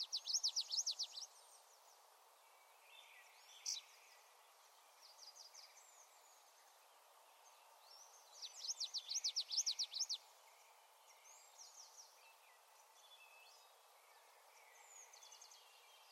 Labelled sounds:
Hooded Yellowthroat (Geothlypis nelsoni)
- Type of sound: song